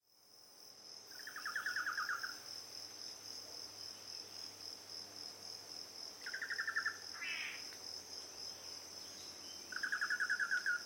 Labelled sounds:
Lance-tailed Manakin (Chiroxiphia lanceolata)
- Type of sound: call, song
- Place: Road to Carra Iguana, El Valle de Antón, Antón, Provincia de Coclé, Panama
- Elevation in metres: 650
- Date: 2018-07-13 18:00
- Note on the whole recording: Vocalisations from lekking birds; two seen closely but at least four in area